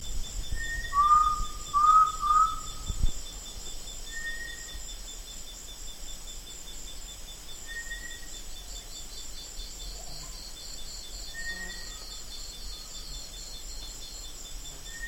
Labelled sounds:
Undulated Tinamou (Crypturellus undulatus)
- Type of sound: song
- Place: Amazonia Lodge, Alto Madre de Dios, Peru
- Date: 2004-12-03 17:40
- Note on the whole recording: in varzea. After playback. Distance to observer: 20 m. Tape counter: 538